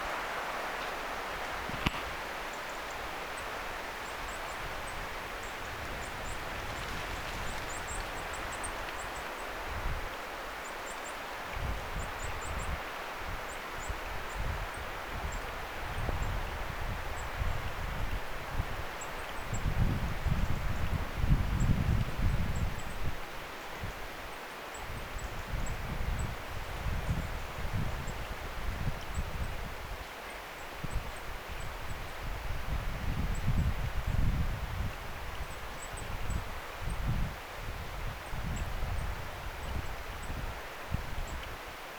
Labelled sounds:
Goldcrest (Regulus regulus)
- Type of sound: call
- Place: Arinaban Woodland, Na h-Eileanan an Iar, Scotland, United Kingdom
- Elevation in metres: 20
- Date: 2021-11-12 13:23